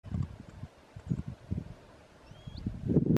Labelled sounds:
Scribble-tailed Canastero (Asthenes maculicauda)
- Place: Valle Colorado, Valle Grande, Jujuy, Argentina
- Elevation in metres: 3400
- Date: 2022-02-28